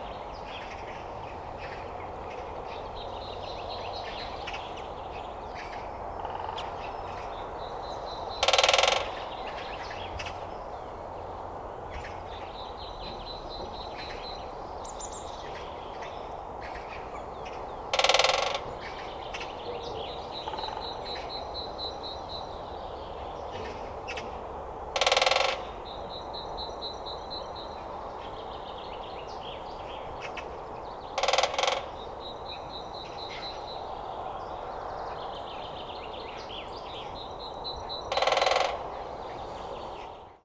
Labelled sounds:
Great Spotted Woodpecker (Dendrocopos major)
- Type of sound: drumming